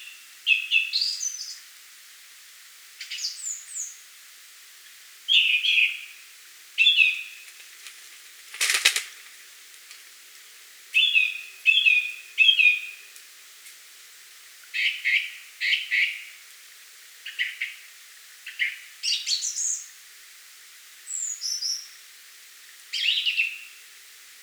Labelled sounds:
Song Thrush (Turdus philomelos)
- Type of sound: song